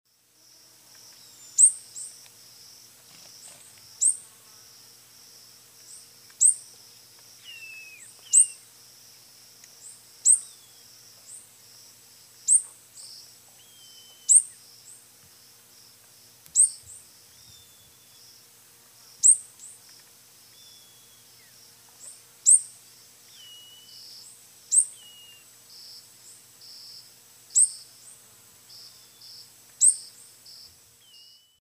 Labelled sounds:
Short-billed Honeycreeper (Cyanerpes nitidus)
- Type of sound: call
- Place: Loreto: 3 km SE of Jeberos, Peru
- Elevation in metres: 165